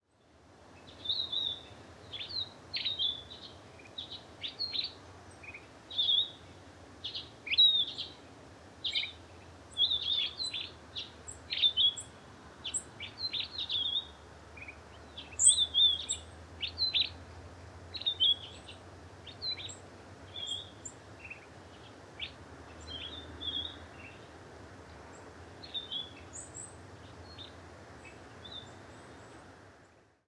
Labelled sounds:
Pine Grosbeak (Pinicola enucleator)
- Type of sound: call
- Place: Sönnerstgrundet, Umeå, Västerbottens län, Sweden
- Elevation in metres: 0
- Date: 2023-10-18 09:00
- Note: SNR 40dB (ISO/ITU)